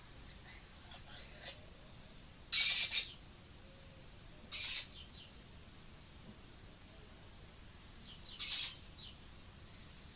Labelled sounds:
Lesser Kestrel (Falco naumanni)